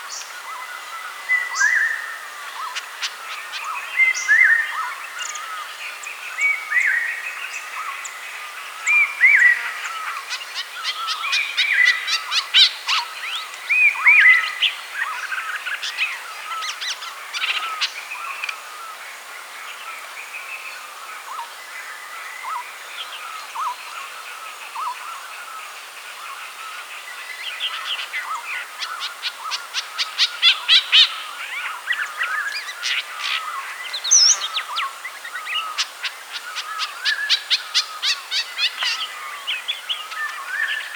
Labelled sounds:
Ashy Woodswallow (Artamus fuscus)